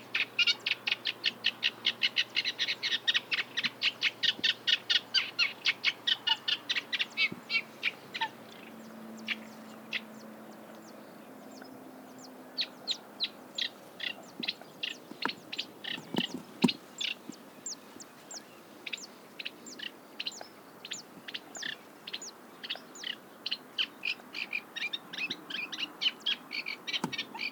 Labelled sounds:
Eurasian Reed Warbler (Acrocephalus scirpaceus)
- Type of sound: song